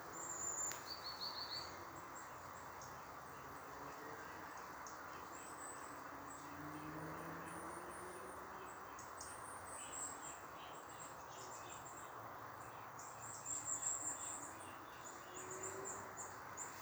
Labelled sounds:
Goldcrest (Regulus regulus)
- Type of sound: call
- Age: adult
- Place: Hondenstrand "De Groene Ster" (near Leeuwarden), Leeuwarden, Friesland, Netherlands
- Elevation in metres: 0
- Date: 2020-10-11 16:40
- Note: filtering audio: High pass filter, 1200Hz, 6dB. Bird in vegetation, quite active, moving about a lot